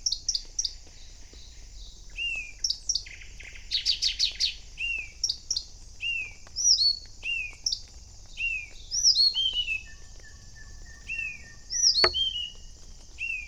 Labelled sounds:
Blyth's Reed Warbler (Acrocephalus dumetorum)
- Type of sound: song